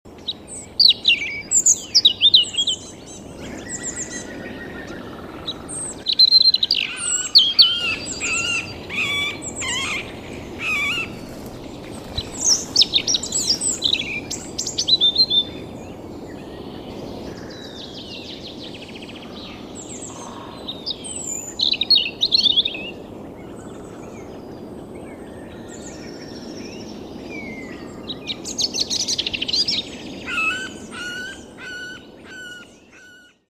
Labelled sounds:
European Robin (Erithacus rubecula)
- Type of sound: song
- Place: Waldpark, Mannheim, Germany
- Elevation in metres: 97
- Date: 2010-03-09 7:00
- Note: the last verse in the recording ends with imitation of eurasian blackbird